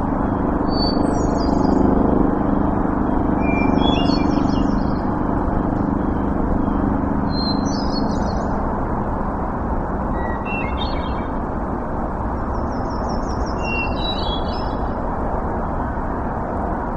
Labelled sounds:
Hermit Thrush (Catharus guttatus)
- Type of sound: song